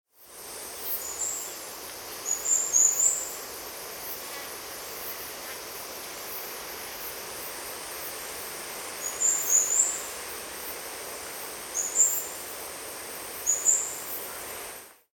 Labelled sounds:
Halmahera Flowerpecker (Dicaeum schistaceiceps)
- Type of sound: call, song
- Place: Weda, Central Halmahera, North Maluku, Indonesia
- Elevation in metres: 80
- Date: 2019-09-01 07:30
- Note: Not 100% sure but possibly Halmahera Flowerpecker (Dicaeum schistaceiceps)